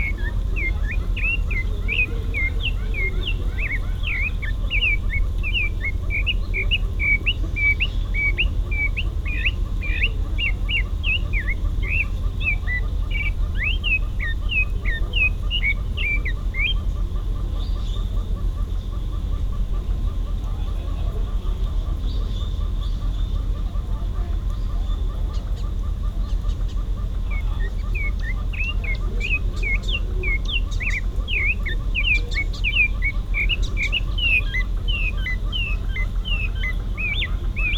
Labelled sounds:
African Thrush (Turdus pelios)
- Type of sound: song